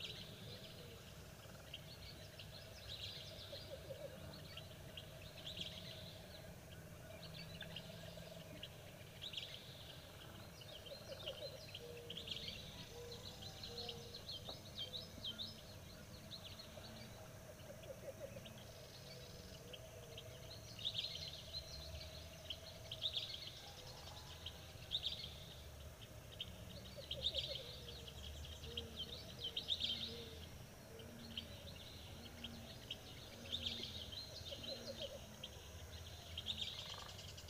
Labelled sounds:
Least Bittern (Ixobrychus exilis)
- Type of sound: song